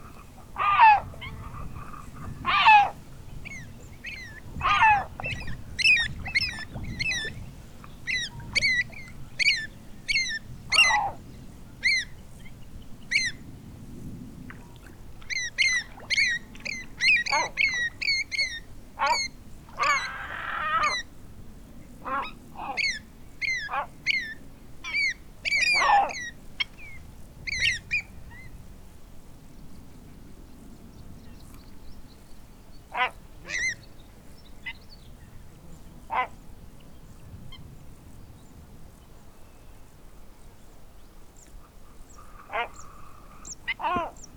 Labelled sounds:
Great Black-backed Gull (Larus marinus)
- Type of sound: call
- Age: adult
- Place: Arrondissement des Sables-d'Olonne (near L'Aiguillon-la-Presqu'ile), Vendée, Pays de la Loire, France
- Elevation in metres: 0
- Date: 2022-06-10 13:00